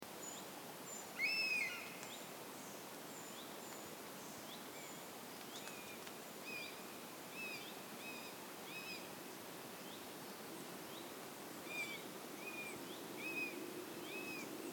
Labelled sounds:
European Honey Buzzard (Pernis apivorus)
- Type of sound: call
- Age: adult
- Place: Gemeinde Schlins (near Schlins), Feldkirch, Vorarlberg, Austria
- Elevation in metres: 600
- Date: 2015-07-27